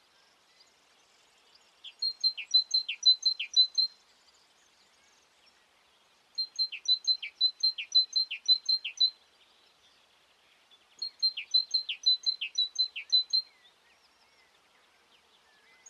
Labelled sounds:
Great Tit (Parus major)
- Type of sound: song